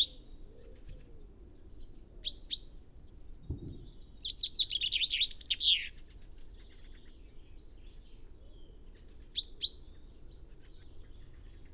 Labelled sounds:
Common Chaffinch (Fringilla coelebs)